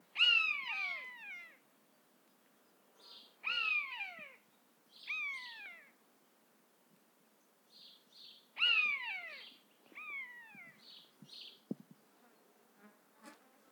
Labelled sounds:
Common Buzzard (Buteo buteo)
- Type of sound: call
- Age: adult
- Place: Heidekreis (near Böhme), Niedersachsen, Germany
- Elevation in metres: 20
- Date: 2021-06-27 15:18
- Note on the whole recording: One bird in a tree, another in the sky